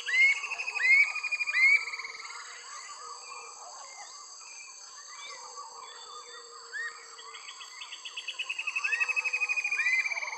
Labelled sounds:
Straight-billed Woodcreeper (Dendroplex picus)
- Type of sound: song